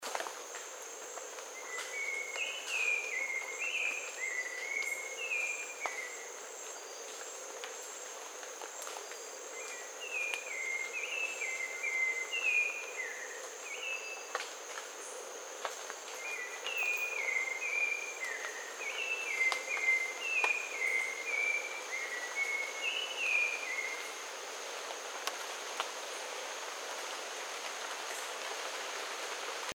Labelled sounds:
Cocoa Thrush (Turdus fumigatus)
- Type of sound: song
- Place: Foengoe Island, Coppename River, Suriname
- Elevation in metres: 60
- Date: 2011-03-06 17:10
- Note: Natural song (long after playback) from a bird in tall primary forest. Unseen while singing